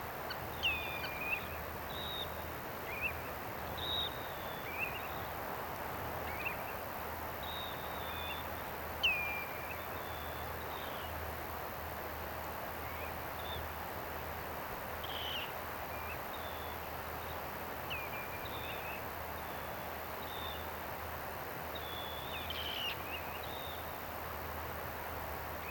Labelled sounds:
Common Redshank (Tringa totanus)
- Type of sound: flight call, nocturnal flight call
- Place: Ouessant, Finistère, Bretagne, France
- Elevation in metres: 30
- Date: 2020-08-16 01:00